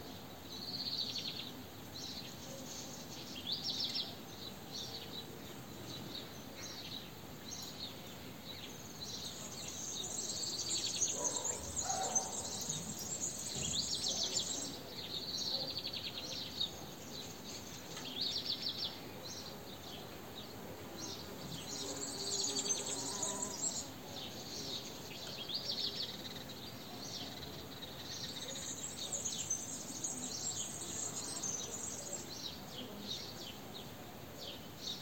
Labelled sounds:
Black Redstart (Phoenicurus ochruros)
- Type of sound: song
- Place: Cuenca Alta del Manzanares (near Soto del Real), Madrid, Comunidad de Madrid, Spain
- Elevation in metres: 950
- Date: 2020-05-17 18:15